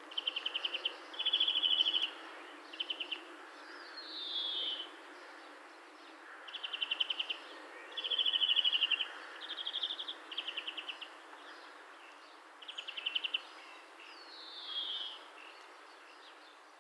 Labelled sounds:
European Greenfinch (Chloris chloris)